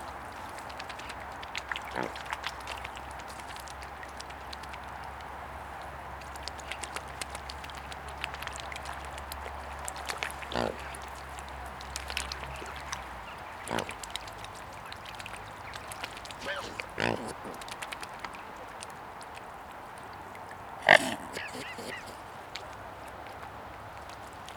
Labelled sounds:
Mute Swan (Cygnus olor)
- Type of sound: call